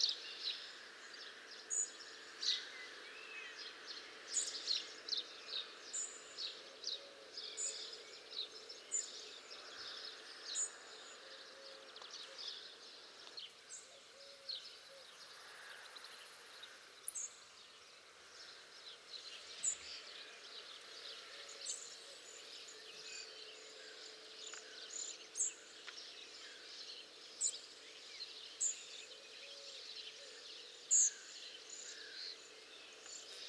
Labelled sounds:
Mediterranean Flycatcher (Muscicapa tyrrhenica)
- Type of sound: call